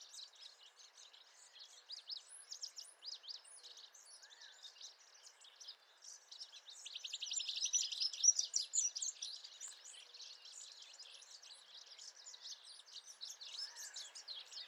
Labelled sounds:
Indigo Bunting (Passerina cyanea)
- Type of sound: song